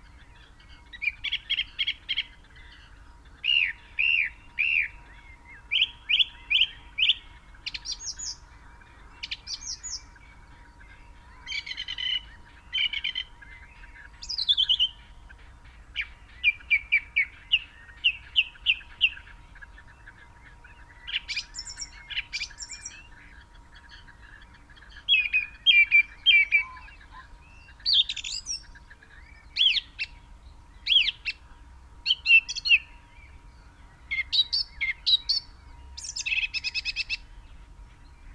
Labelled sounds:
Song Thrush (Turdus philomelos)
- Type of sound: song